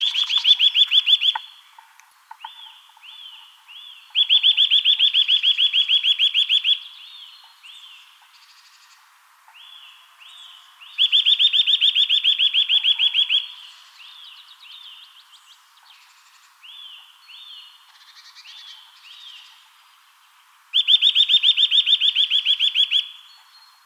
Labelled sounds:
Eurasian Nuthatch (Sitta europaea)
- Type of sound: song
- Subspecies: caesia
- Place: Plänterwald, Berlin, Germany
- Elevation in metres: 60
- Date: 2013-03-30 09:56